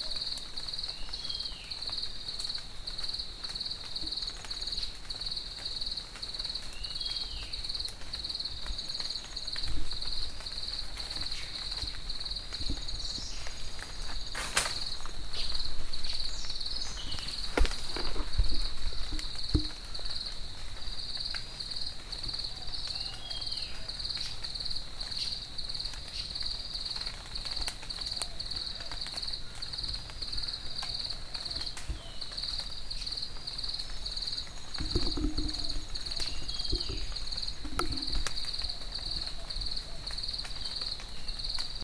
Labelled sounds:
Puff-throated Babbler (Pellorneum ruficeps)
- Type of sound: song